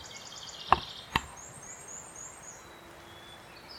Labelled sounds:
Black-and-white Warbler (Mniotilta varia)
- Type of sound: song
- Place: Warnimont Park (near Cudahy), Milwaukee County, Wisconsin, United States
- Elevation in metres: 220
- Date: 2022-05-18 11:00
- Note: Bird sang once amid corridor of young trees, brush and tangles adjacent to open lawn and Lake Michigan